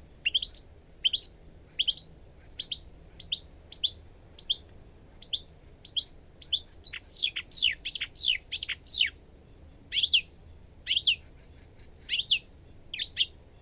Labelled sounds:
Marsh Warbler (Acrocephalus palustris)
- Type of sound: song